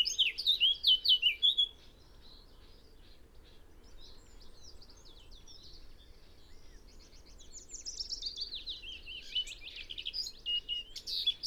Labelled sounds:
Eurasian Blackcap (Sylvia atricapilla)
- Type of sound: song